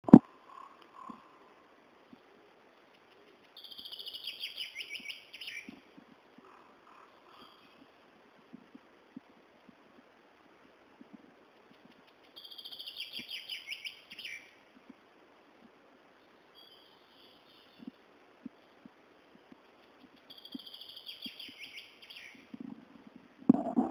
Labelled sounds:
Common Chaffinch (Fringilla coelebs)
- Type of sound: song
- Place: Spree-Neiße (near Gablenz), Brandenburg, Germany
- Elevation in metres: 140
- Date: 2015-05-31 07:00